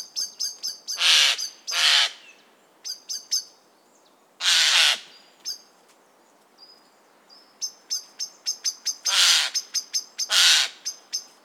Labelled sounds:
Common Blackbird (Turdus merula)